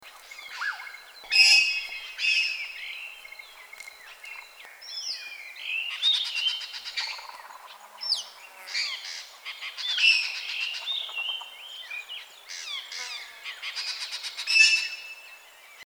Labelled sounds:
Brown-necked Parrot (Poicephalus fuscicollis)
- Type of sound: call
- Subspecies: suahelicus
- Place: Dzalanyama Forest Reserve, southern access road, Central Region, Malawi
- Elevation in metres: 1200
- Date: 2015-11-26 11:06
- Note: Perched, two birds. Two cuts joined